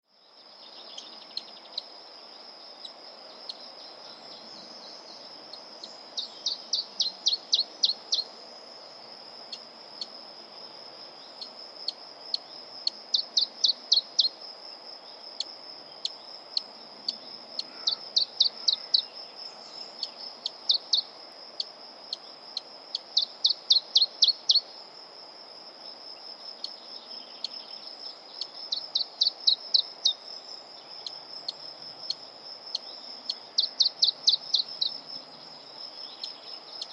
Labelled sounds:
Iberian Chiffchaff (Phylloscopus ibericus)
- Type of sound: subsong
- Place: Sisalde, Ames, A Coruña, Galicia, Spain
- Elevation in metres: 30
- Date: 2022-04-25 18:30